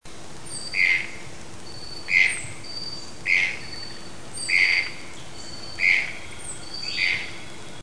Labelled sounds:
Channel-billed Toucan (Ramphastos vitellinus)
- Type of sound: song
- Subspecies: ariel
- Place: Timbaúba, Timbaúba, Pernambuco, Brazil
- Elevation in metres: 110
- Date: 2009-10-25 05:00